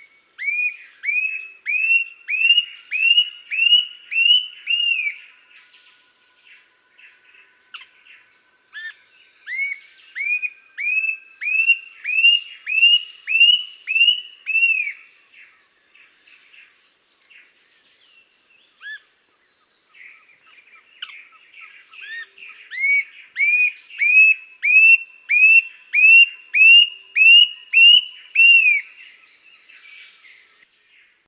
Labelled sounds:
Grey-hooded Attila (Attila rufus)